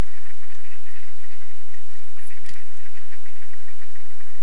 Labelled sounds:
Mallard (Anas platyrhynchos)
- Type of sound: call, subsong
- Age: adult
- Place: Ouzouer-sur-Loire, Loiret, Centre-Val de Loire, France
- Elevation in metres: 140
- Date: 2019-10-24 02:30